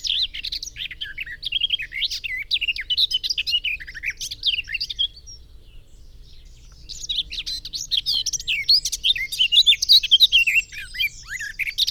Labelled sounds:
Garden Warbler (Sylvia borin)
- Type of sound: song